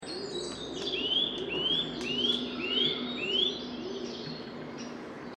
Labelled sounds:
Eurasian Nuthatch (Sitta europaea)
- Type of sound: song
- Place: Queen's Wood, Greater London, England, United Kingdom
- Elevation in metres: 80
- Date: 2016-04-19 09:00